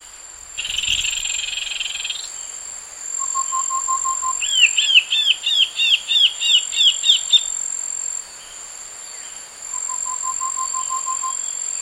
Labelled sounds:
Crescent-chested Babbler (Cyanoderma melanothorax)
- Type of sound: call, song
- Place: Carita, West Java, Indonesia
- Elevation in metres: 240
- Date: 2014-09-26 08:00